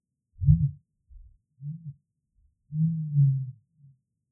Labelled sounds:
Common Ostrich (Struthio camelus)
- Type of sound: call
- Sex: male
- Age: adult
- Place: Valley Mills, Bosque County, Texas, United States
- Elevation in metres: 200
- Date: 2021-10-28